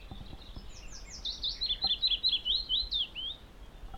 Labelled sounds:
Willow Warbler (Phylloscopus trochilus)
- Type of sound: song
- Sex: male
- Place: Steps Hill, United Kingdom
- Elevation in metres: 240
- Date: 2020-05-06 10:00